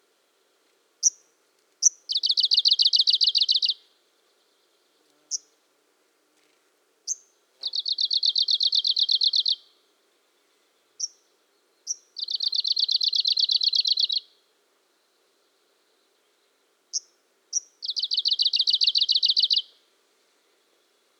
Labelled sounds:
Arctic Warbler (Phylloscopus borealis)
- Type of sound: call, song
- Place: Kabansky District, Buryatia, Russian Federation
- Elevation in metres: 440
- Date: 2019-06-26 05:00